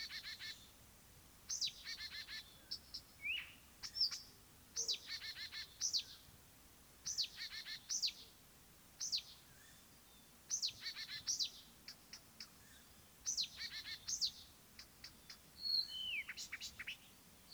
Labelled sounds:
Blyth's Reed Warbler (Acrocephalus dumetorum)
- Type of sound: song